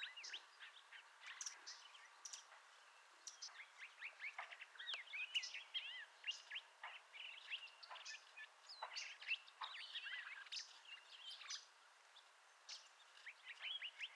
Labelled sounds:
Curve-billed Thrasher (Toxostoma curvirostre)
- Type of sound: song